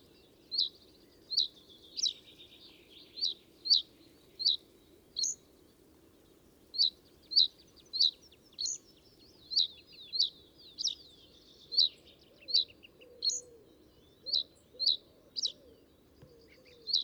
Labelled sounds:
Common Reed Bunting (Emberiza schoeniclus)
- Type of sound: song